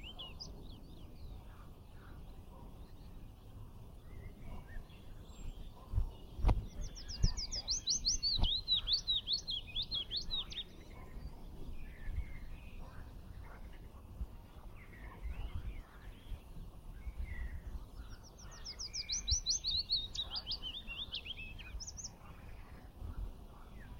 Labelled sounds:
Willow Warbler (Phylloscopus trochilus)
- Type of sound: song